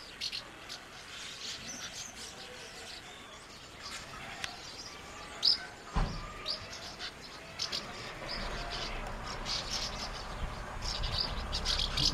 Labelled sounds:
Common House Martin (Delichon urbicum)
- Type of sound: call